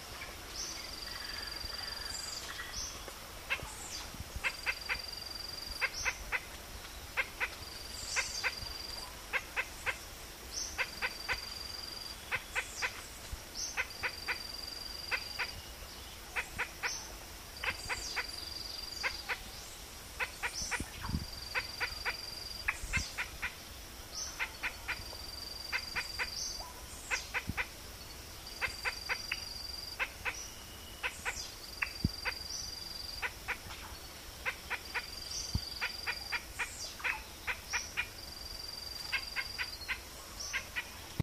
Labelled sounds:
Cabanis's Spinetail (Synallaxis cabanisi)
- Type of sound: song